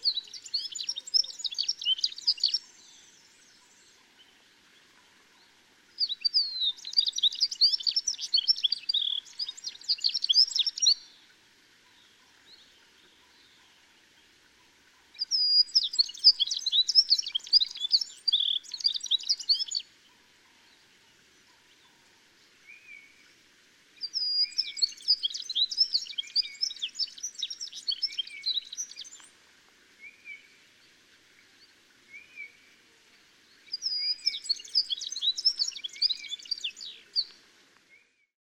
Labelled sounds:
Cape Canary (Serinus canicollis)
- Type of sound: song